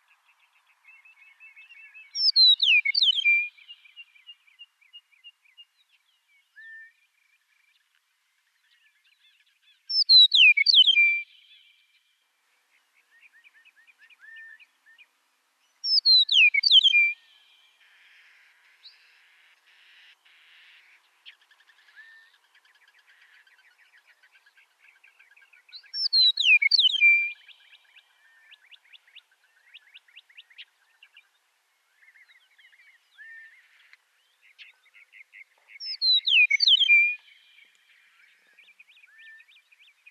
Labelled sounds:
Eastern Meadowlark (Sturnella magna)
- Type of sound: song